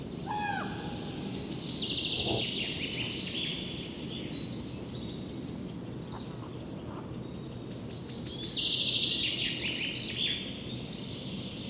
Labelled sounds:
Northern Raven (Corvus corax)
- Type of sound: begging call, call
- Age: juvenile
- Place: Tegeler Forst, Berlin, Germany
- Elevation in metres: 60
- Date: 2016-06-05 08:00